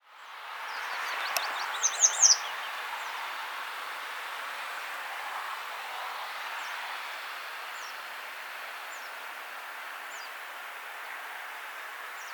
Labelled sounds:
Western Yellow Wagtail (Motacilla flava)
- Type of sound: call, song
- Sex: male
- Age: adult
- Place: Norilsk, Norilsk urban okrug, Krasnoyarskiy kray, Russian Federation
- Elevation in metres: 70
- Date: 2018-06-12 18:45
- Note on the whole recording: Song and calls from two males without supercilium. Same birds as in XC675971